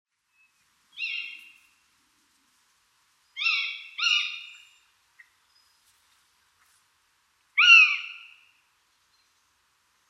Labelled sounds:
Common Buzzard (Buteo buteo)
- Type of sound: call
- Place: Alphen, Alphen-Chaam, Noord-Brabant, Netherlands
- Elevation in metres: 20
- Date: 2019-07-14 10:30